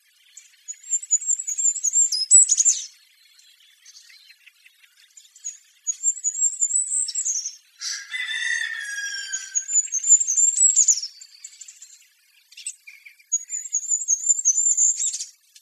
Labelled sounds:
Goldcrest (Regulus regulus)
- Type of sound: song